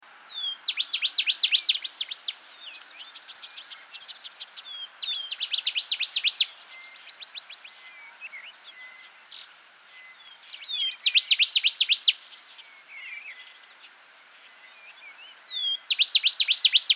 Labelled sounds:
Cinnamon Bracken Warbler (Bradypterus cinnamomeus)
- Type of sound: song
- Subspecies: cinnamomeus
- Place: Ngorongoro crater rim, picnic site, Arusha Region, Tanzania
- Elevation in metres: 2300
- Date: 2017-11-05 07:23